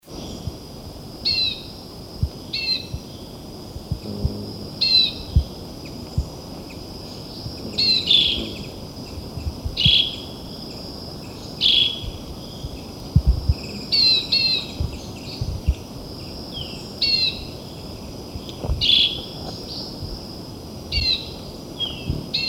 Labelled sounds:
Orange-bellied Euphonia (Euphonia xanthogaster)
- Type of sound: call
- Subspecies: brevirostris
- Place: Morona-Santiago: w-slope Cord. de Cutucú, Ecuador
- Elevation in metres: 1610
- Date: 2002-08-19 08:45